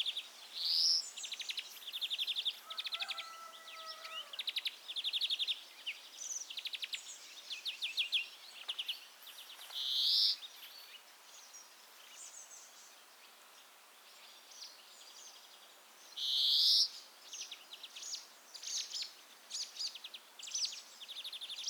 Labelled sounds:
European Greenfinch (Chloris chloris)
- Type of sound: song